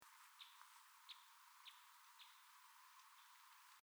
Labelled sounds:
Red Crossbill (Loxia curvirostra)
- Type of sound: flight call
- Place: Naturpark Stromberg-Heuchelberg, Baden-Württemberg, Germany
- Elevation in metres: 420
- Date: 2014-02-01 12:00
- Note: Type D flight calls